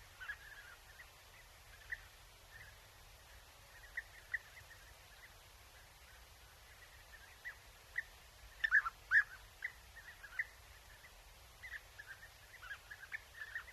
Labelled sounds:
European Bee-eater (Merops apiaster)